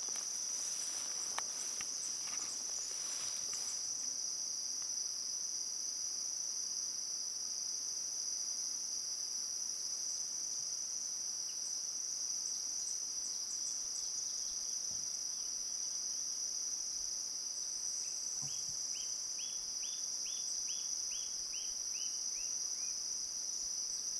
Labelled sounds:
Rufous Casiornis (Casiornis rufus)